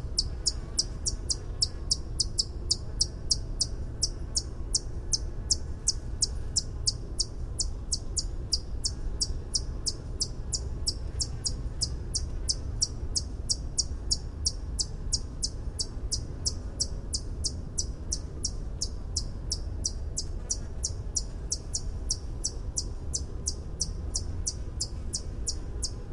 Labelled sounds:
White-eared Hummingbird (Basilinna leucotis)
- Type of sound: song